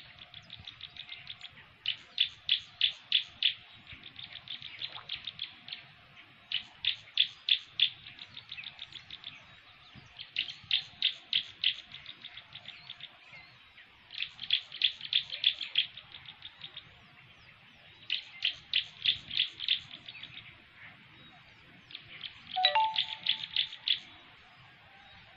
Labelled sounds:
Grey-backed Camaroptera (Camaroptera brevicaudata)
- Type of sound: call